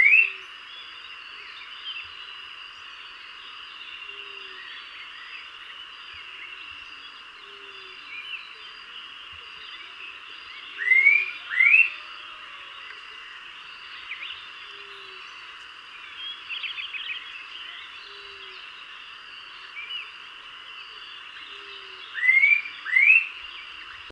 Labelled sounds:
Santa Marta Antpitta (Grallaria bangsi)
- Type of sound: song